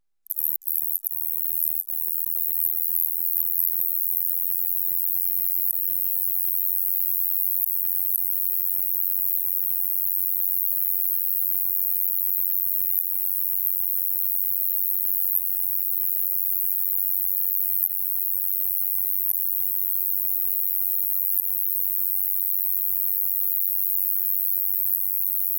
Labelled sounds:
Large Conehead (Ruspolia nitidula)
- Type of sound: calling song
- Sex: male
- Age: adult
- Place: Fillols, Canigou (Camping les Sauterelles), Pyrenees Orientales, France
- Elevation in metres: 850
- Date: 1996-09-07 00:00
- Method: studio recording
- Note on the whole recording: mic, eerste zang 1 week na laatste vervelling, dig.kopie, 19°C, setting:2, social: m